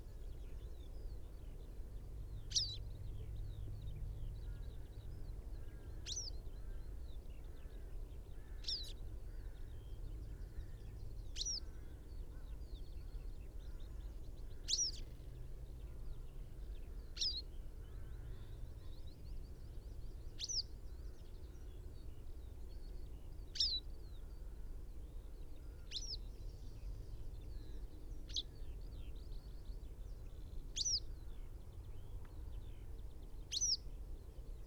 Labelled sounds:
Western Yellow Wagtail (Motacilla flava)
- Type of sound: call, flight call
- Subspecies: flavissima
- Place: Ryedale District (near West Heslerton), North Yorkshire, England, United Kingdom
- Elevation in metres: 170
- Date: 2022-04-19 08:16